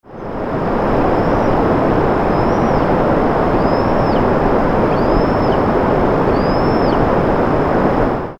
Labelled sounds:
Solitary Eagle (Buteogallus solitarius)
- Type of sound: call?
- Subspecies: solitarius
- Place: Quita Calzones, Manu Road, Cusco, Peru
- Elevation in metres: 1200
- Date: 2009-06-27 15:30
- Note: Juvenile; adult perched 200 m. away. Terrible river noise